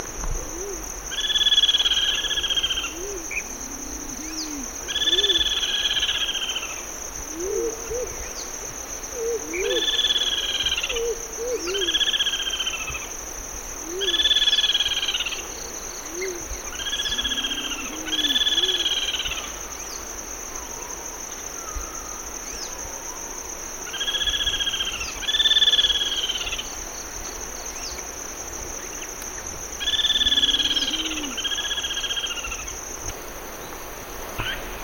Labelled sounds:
Cinnamon-banded Kingfisher (Todiramphus australasia)
- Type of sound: call, song
- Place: Sumba - forest patch km 51, Indonesia
- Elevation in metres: 650
- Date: 2015-07-07 09:00